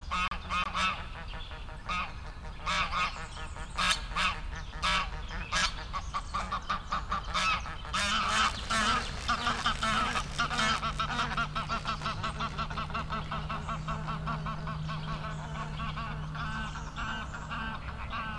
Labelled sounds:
Greylag Goose (Anser anser)
- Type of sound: call, flight call
- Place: Ziestsee (near Heidesee), Brandenburg, Germany
- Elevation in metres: 30
- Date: 2014-03-29 07:05